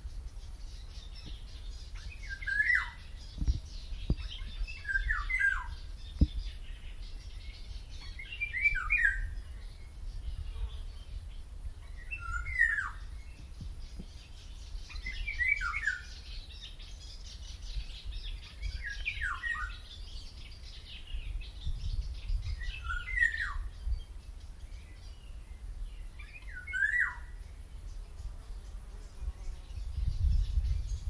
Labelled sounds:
Eurasian Golden Oriole (Oriolus oriolus)
- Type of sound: song